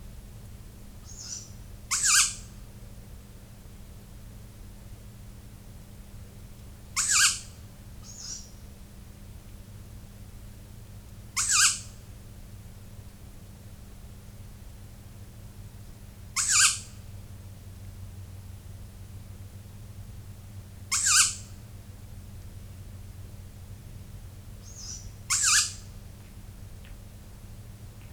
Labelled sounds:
Tawny Owl (Strix aluco)
- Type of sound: begging call